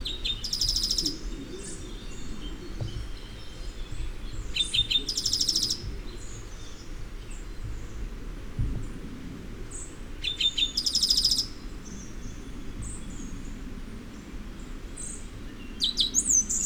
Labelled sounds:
Spotted Towhee (Pipilo maculatus)
- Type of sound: song
- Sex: male
- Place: Magdalena Contreras (near Ciudad de México), Distrito Federal, Mexico
- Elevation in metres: 3300
- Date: 2016-08-28 09:30
- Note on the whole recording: Microphone Parabolic 23 Inches Ornitronik and Recorder Tascam DR-40